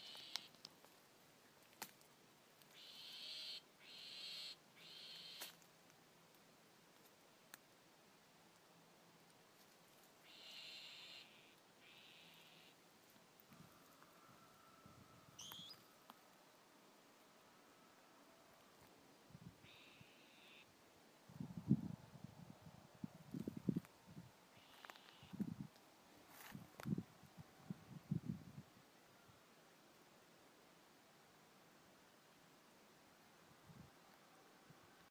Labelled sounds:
Iberian Grey Shrike (Lanius meridionalis)
- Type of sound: alarm call
- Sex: female, male
- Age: adult
- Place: Pélissanne, Bouches-du-Rhône, Provence-Alpes-Côte d'Azur, France
- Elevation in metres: 150
- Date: 2020-05-10 10:30
- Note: Recording not modificated Habitat : garrigue, couple posted on oak trees about 2m from the ground Behaviour : both alarming because we were close to the nest